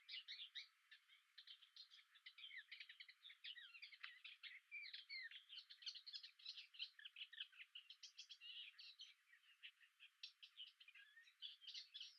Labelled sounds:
Thick-billed Warbler (Arundinax aedon)
- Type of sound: subsong